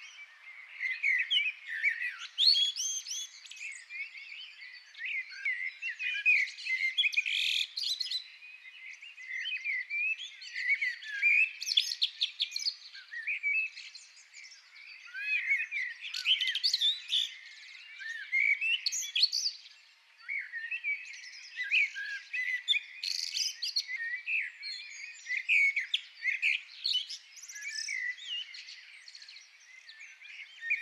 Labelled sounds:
Common Blackbird (Turdus merula)